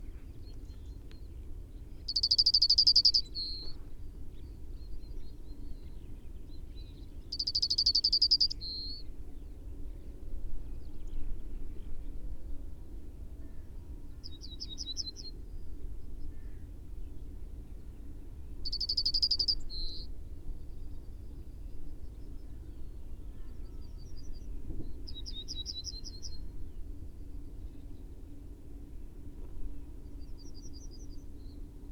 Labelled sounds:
Yellowhammer (Emberiza citrinella)
- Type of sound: song
- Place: Ryedale District (near West Heslerton), North Yorkshire, England, United Kingdom
- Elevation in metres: 160
- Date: 2016-02-23 08:24